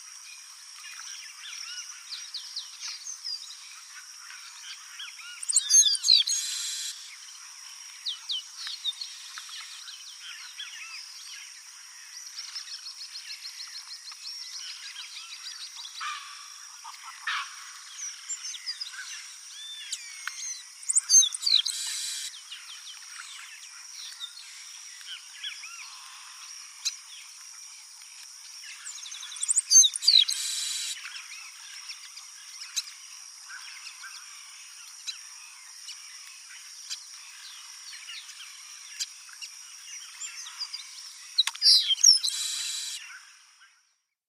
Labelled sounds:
Chestnut-capped Blackbird (Chrysomus ruficapillus)
- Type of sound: song